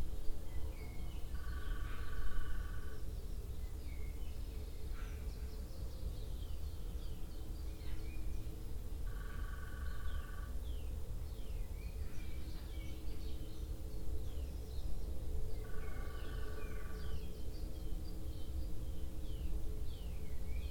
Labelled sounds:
Lesser Spotted Woodpecker (Dryobates minor)
- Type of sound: drumming